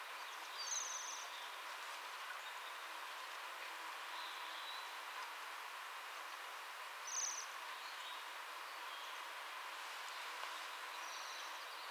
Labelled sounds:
Bohemian Waxwing (Bombycilla garrulus)
- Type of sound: call
- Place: Baikal Ringing Station, Tankhoy, Irkutsk, Russian Federation
- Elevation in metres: 440
- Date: 2018-05-17 10:00